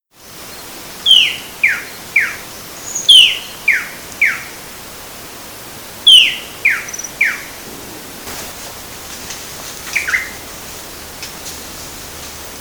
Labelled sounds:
Long-billed Wren (Cantorchilus longirostris)
- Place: Jaguareguava valley, Bertioga, São Paulo State, Brazil
- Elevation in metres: 5
- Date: 2012-08-17